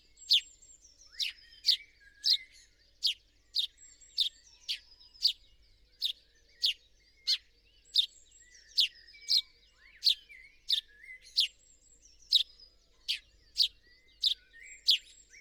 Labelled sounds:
House Sparrow (Passer domesticus)
- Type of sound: call